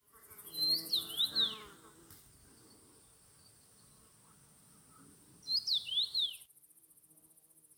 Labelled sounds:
Common Rosefinch (Carpodacus erythrinus)
- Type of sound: song
- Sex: male
- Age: adult
- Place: Municipality of Surdulica (near Vlasina Stojkovićeva), Pčinjski Okrug, Serbia
- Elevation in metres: 1200
- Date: 2019-07-03 07:00